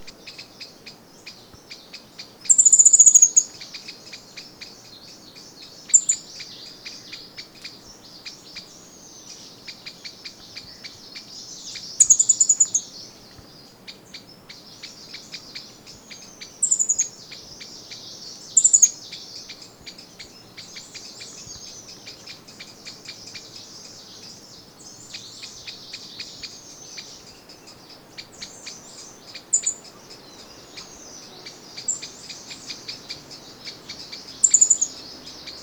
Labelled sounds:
Buff-barred Warbler (Phylloscopus pulcher)
- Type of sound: call
- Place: Doi Inthanon National Park, Summit, Thailand
- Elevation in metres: 2500
- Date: 2014-03-04 08:30
- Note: Two or more birds, in stunted trees at summit marsh